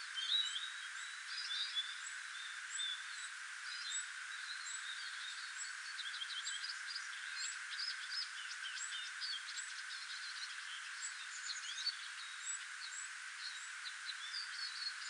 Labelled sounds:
Eurasian Siskin (Spinus spinus)